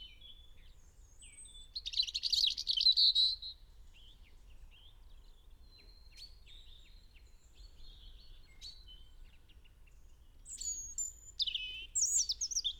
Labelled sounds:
European Robin (Erithacus rubecula)
- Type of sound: song